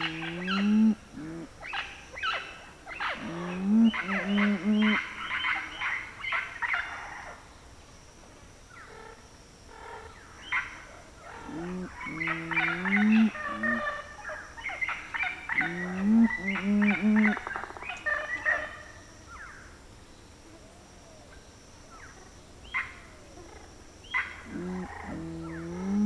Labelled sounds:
Crestless Curassow (Mitu tomentosum)
- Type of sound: song